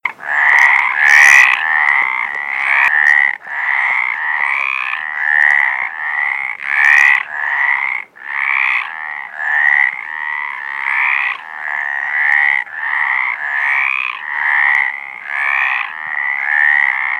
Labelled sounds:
Mediterranean Tree Frog (Hyla meridionalis)
- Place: D779, Étang de Charnier, Étang de Crey, Camargue, France
- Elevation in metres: 0
- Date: 2017-02-26 22:00